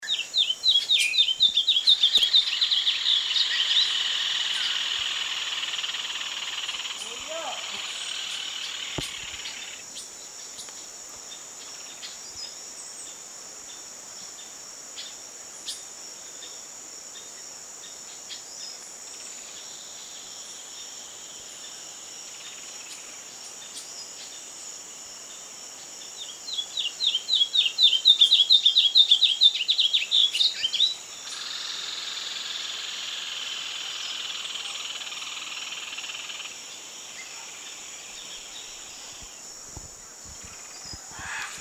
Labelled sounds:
Olive-crowned Yellowthroat (Geothlypis semiflava)
- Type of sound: song
- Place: Refigio Bartola, Rio San Juan, Nicaragua
- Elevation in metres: 90
- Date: 2014-07-30 07:00